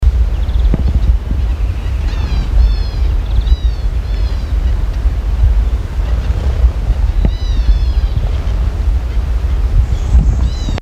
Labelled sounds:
Double-barred Finch (Stizoptera bichenovii)
- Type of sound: call, song
- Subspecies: bichenovii
- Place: Coominglah Forest, North Burnett Regional, Queensland, Australia
- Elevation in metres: 500
- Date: 1998-04-22 09:00